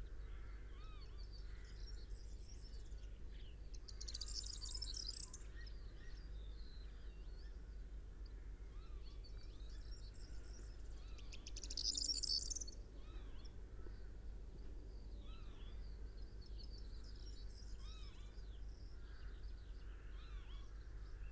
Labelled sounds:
Corn Bunting (Emberiza calandra)
- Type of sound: song